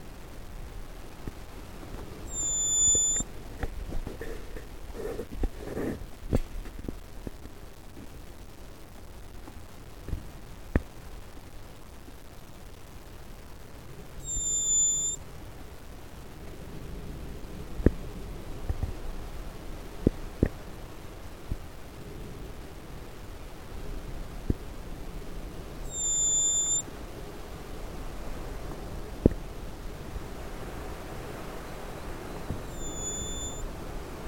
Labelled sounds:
Short-clawed Lark (Certhilauda chuana)
- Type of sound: song